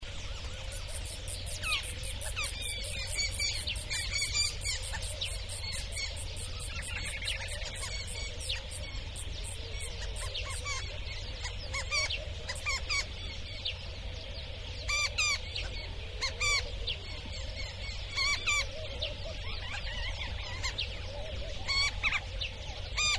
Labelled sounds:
Southern White-crowned Shrike (Eurocephalus anguitimens)
- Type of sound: call
- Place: Mashatu Game Reserve, Botswana
- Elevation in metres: 523
- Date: 2009-02-22 06:30